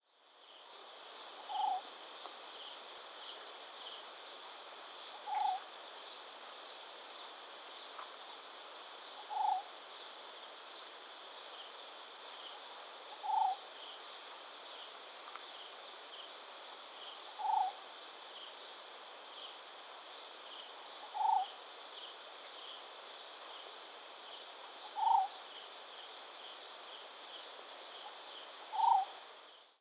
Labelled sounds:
Oriental Scops Owl (Otus sunia)
- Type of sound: song
- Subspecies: modestus
- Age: adult
- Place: South Andaman (near Port Blair), Andaman and Nicobar Islands, India
- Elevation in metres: 20
- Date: 2022-12-14 18:30